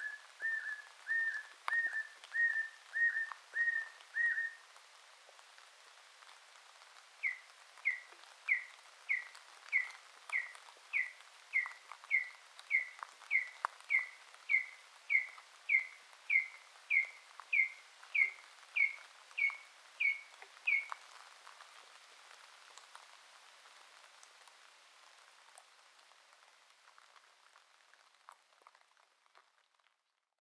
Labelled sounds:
Chestnut-headed Partridge (Arborophila cambodiana)
- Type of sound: song